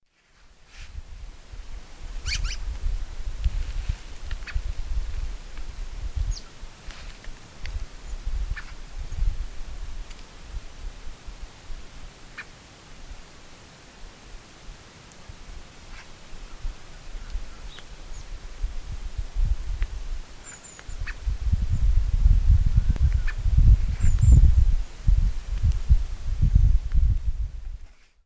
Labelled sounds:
Red-throated Thrush (Turdus ruficollis)
- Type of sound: call
- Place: Lingshan Scenic Area, Beijing, China
- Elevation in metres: 1500
- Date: 2015-12-27 10:30